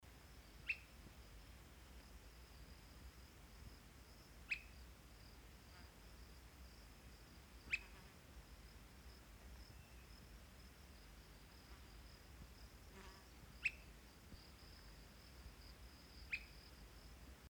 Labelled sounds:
Brown-crested Flycatcher (Myiarchus tyrannulus)
- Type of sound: call
- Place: 3km southeast of Palomitas, Salta, Argentina
- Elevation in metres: 900
- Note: Location approx. Seen near Palomitas, calling from the top of a cactus Date approx